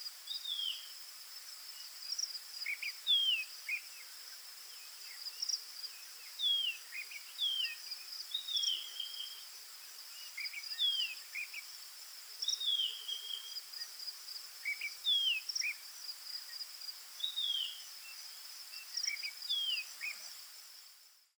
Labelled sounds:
White-browed Scrub Robin (Cercotrichas leucophrys)
- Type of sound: song